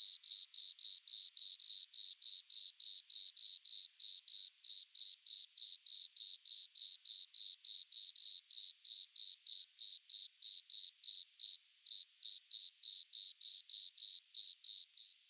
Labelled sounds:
Eumodicogryllus bordigalensis
- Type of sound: calling song